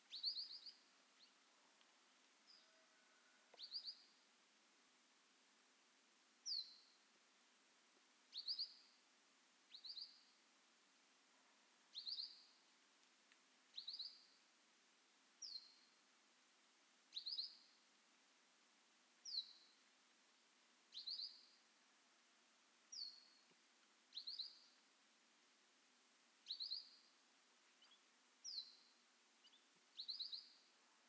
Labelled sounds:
Atlantic Canary (Serinus canaria)
- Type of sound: call